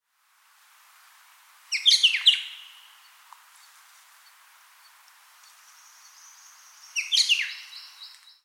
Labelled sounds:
White-cheeked Honeyeater (Phylidonyris niger)
- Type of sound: song
- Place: Mount Kuring-gai, New South Wales, Australia
- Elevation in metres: 160
- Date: 2013-07-02 09:00
- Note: Recording modified: high-pass filtering, noise removal